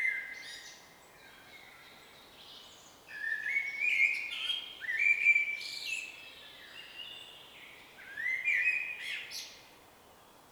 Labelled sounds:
Common Blackbird (Turdus merula)
- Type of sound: song